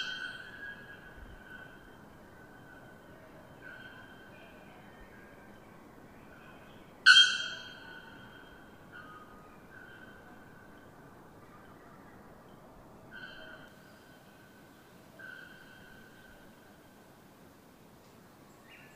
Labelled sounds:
Bare-throated Bellbird (Procnias nudicollis)
- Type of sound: song